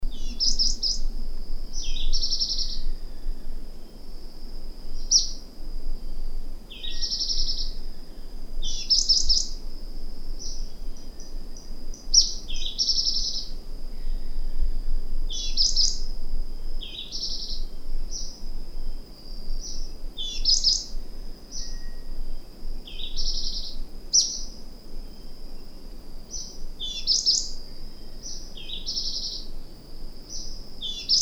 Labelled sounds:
Orange-bellied Euphonia (Euphonia xanthogaster)
- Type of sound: song
- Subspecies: chocoensis
- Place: Altaquer, RN Rio Nambi, Narino, Colombia
- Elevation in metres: 1400
- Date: 2006-10-22 16:50